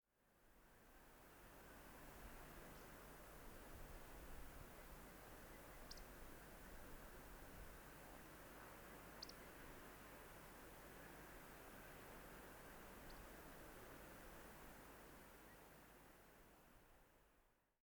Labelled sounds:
Eurasian Woodcock (Scolopax rusticola)
- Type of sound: call
- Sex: male
- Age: adult
- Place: Rùm, Highland Council, Scotland, United Kingdom
- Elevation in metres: 10
- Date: 2021-04-29 02:09